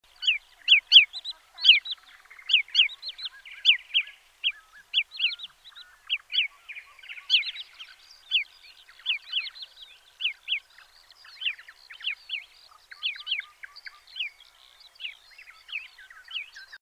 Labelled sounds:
Marsh Sandpiper (Tringa stagnatilis)
- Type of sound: flight call
- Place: Sarnens'kyi district, Rivnens'ka oblast, Ukraine
- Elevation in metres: 150
- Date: 2015-05-04 18:00
- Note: Taking off in the mixed flock